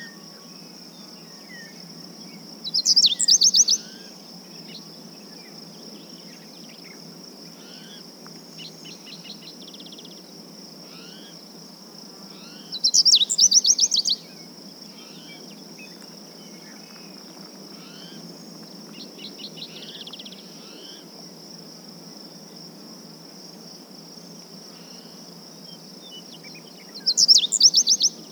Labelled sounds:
Lazuli Bunting (Passerina amoena)
- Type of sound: song